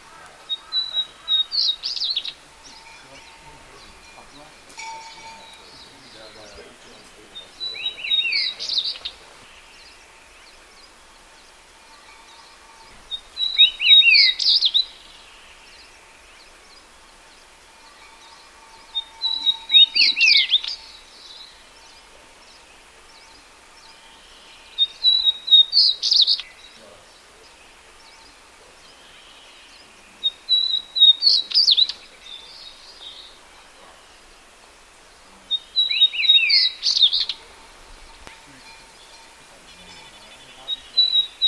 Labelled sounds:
White-bellied Redstart (Luscinia phaenicuroides)
- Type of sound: song